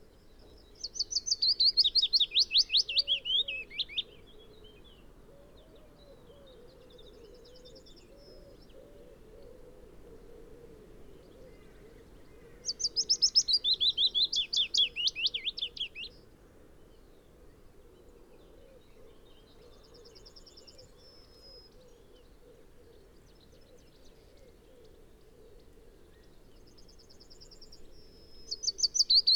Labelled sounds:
Willow Warbler (Phylloscopus trochilus)
- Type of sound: song